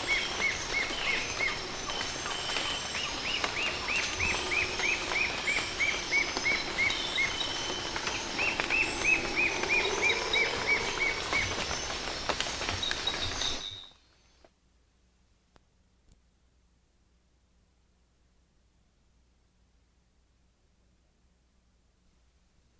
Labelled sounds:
White-flanked Antwren (Myrmotherula axillaris)